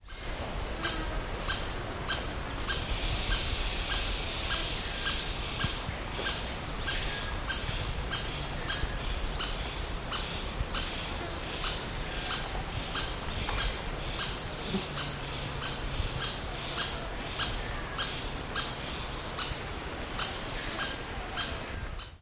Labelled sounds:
Paradise Jacamar (Galbula dea)
- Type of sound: call
- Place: Rio Grande forest reserve, Bolívar, Venezuela
- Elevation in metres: 160
- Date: 2014-01-17 00:00